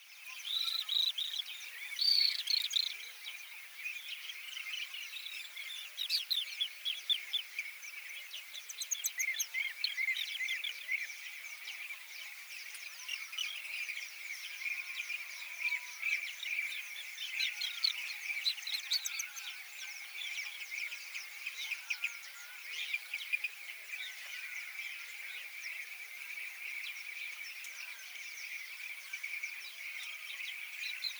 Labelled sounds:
Horus Swift (Apus horus)
- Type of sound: call
- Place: Gamadji Sare, Podor, Senegal
- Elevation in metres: 10
- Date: 2018-10-05 10:30